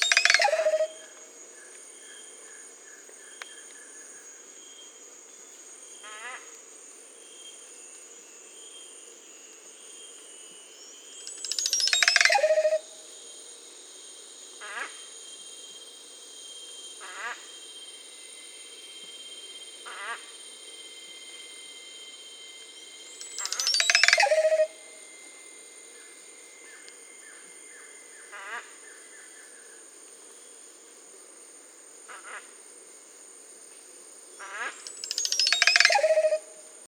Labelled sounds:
Olive Oropendola (Psarocolius bifasciatus)
- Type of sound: song